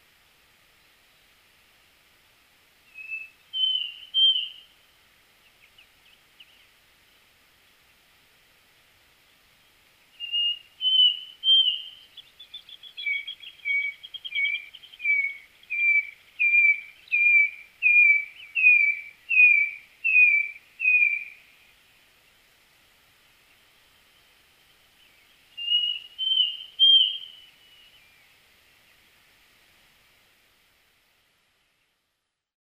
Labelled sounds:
Brushland Tinamou (Nothoprocta cinerascens)
- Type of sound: Song